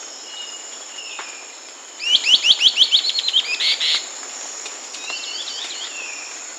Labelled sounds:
Bicolored Antbird (Gymnopithys bicolor)
- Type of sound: song
- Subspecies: aequatorialis
- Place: Playa de Oro, Esmeraldas Province, Ecuador
- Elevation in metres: 160
- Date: 2001-04-09 00:00